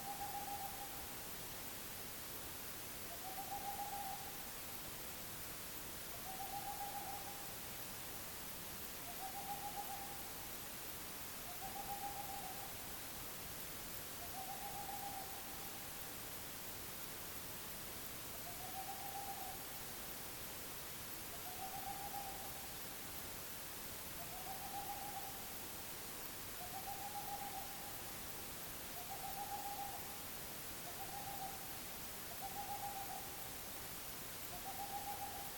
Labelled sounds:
Boreal Owl (Aegolius funereus)
- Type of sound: song